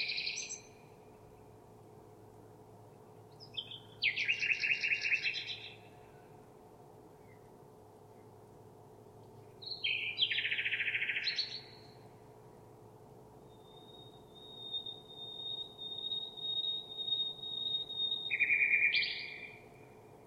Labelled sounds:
Common Nightingale (Luscinia megarhynchos)
- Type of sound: song